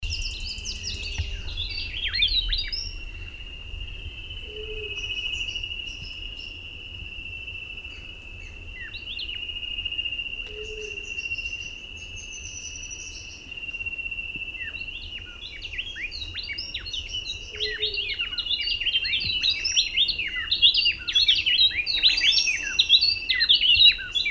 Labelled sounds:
Hermit Wood Wren (Henicorhina anachoreta)
- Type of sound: song
- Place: road towards San Lorenzo ridge, above El Dorado, Santa Marta, Magdalena, Colombia
- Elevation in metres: 2300
- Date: 2019-05-31 10:31